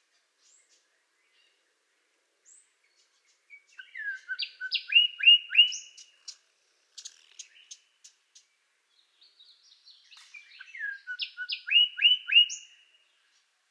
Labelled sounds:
Sinaloa Wren (Thryophilus sinaloa)